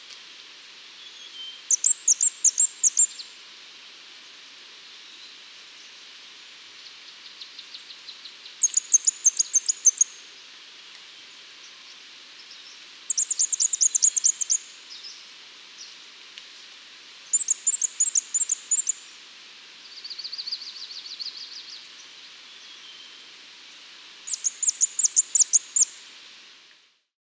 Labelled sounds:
Fire-breasted Flowerpecker (Dicaeum ignipectus)
- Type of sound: song